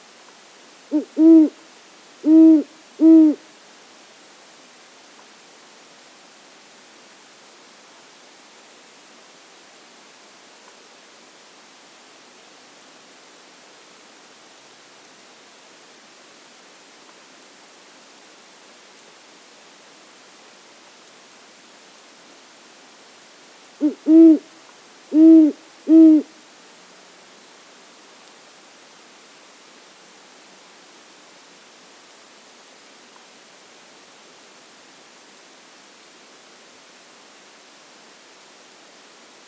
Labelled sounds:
Great Horned Owl (Bubo virginianus)
- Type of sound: song